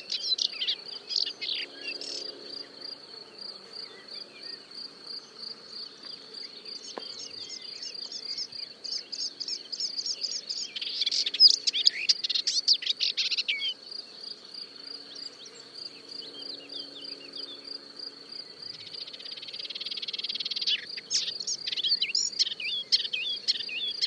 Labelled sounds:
Melodious Warbler (Hippolais polyglotta)
- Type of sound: song